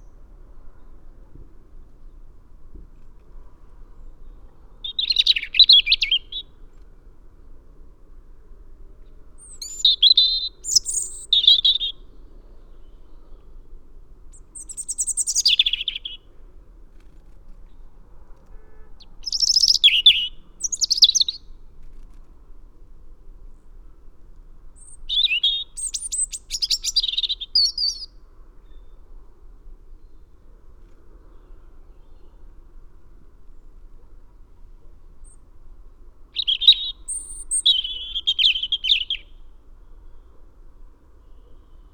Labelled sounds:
European Robin (Erithacus rubecula)
- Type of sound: song